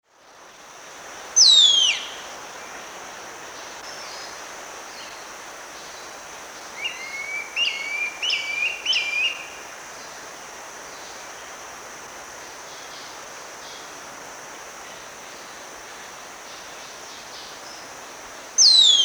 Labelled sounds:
Dusky Broadbill (Corydon sumatranus)
- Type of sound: song
- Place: Cat Tien National Park, Cochinchina, Vietnam
- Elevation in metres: 370